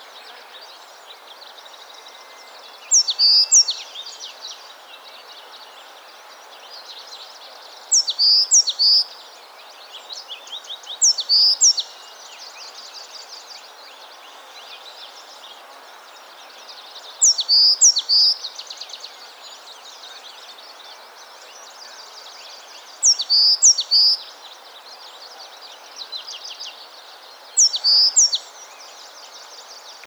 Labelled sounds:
Yellow-bellied Tit (Pardaliparus venustulus)
- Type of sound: song